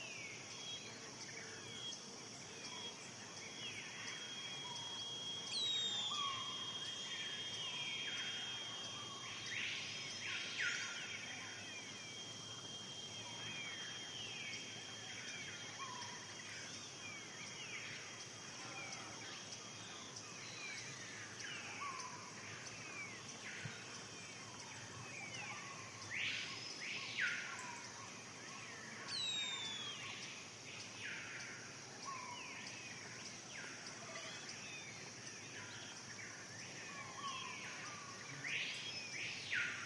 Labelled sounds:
Black-faced Hawk (Leucopternis melanops)
- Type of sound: call